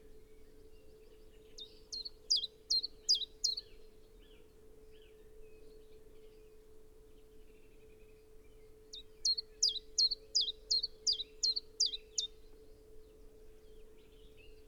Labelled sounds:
Common Chiffchaff (Phylloscopus collybita)
- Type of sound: song